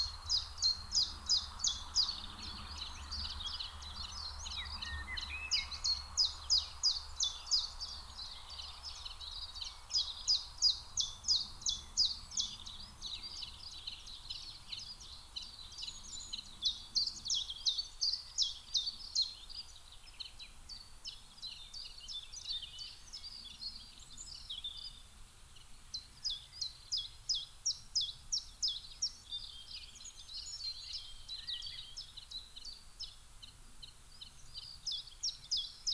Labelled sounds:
Common Chiffchaff (Phylloscopus collybita)
- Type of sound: song